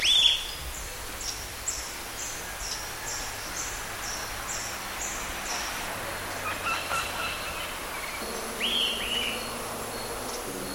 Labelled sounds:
Bar-bellied Cuckooshrike (Coracina striata)
- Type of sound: call
- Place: Sabang, Palawan, Philippines
- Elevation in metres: 110
- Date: 2015-01-28 09:00